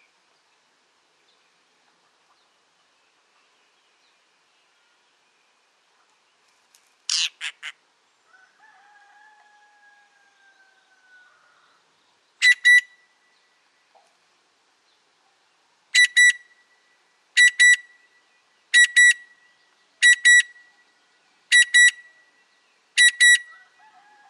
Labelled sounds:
Chestnut-winged Cuckoo (Clamator coromandus)